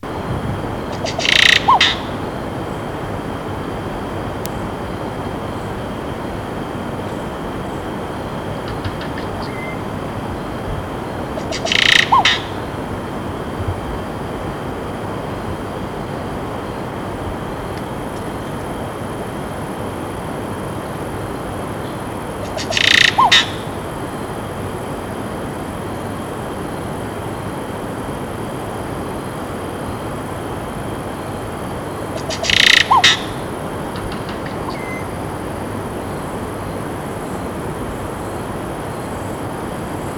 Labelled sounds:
Dusky-green Oropendola (Psarocolius atrovirens)
- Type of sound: call
- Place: San Pedro (i.e. Cock of the Rock Lodge), Manu Road (1500-1700), Peru
- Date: 2001-10-13
- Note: series of calls. Habitat: Montane forest (>1000 m asl), Roadside, Secondary growth. Ref: CR01A120